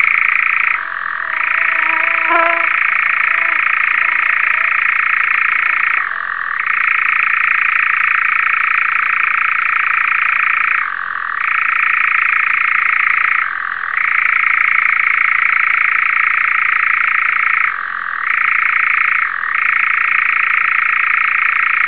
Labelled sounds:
European Nightjar (Caprimulgus europaeus)
- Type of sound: song